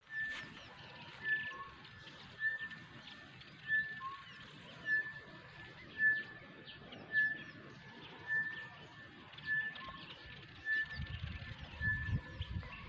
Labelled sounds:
Tropical Boubou (Laniarius major)
- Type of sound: whistle
- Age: adult
- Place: olasiti arusha, Tanzania
- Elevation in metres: 1300
- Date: 2021-02-05 7:41